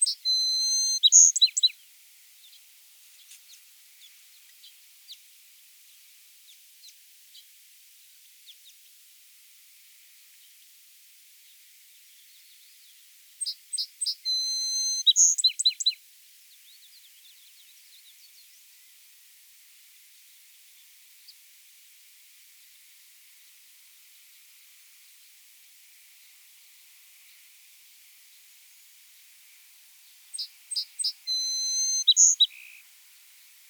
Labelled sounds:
Song Sparrow (Melospiza melodia)
- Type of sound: song